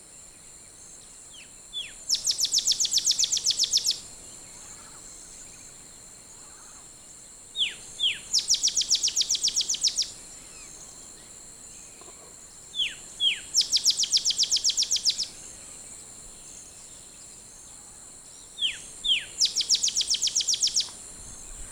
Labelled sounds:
Green-backed Sparrow (Arremonops chloronotus)
- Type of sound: song
- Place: Near Lamanai Outpost, Orange Walk District, Belize
- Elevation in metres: 10
- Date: 2023-07-16 06:30
- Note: Lamanai Savannah east of Dawson Creek